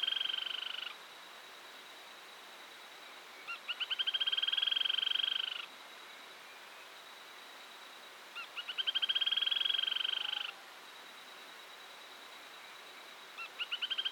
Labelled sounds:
Cinereous-breasted Spinetail (Synallaxis hypospodia)
- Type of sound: call